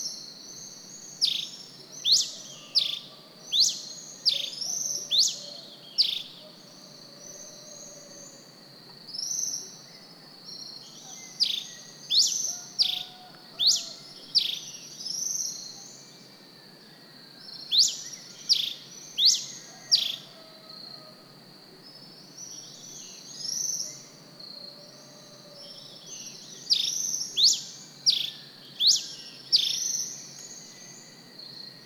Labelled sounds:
Grey Pileated Finch (Coryphospingus pileatus)
- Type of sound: song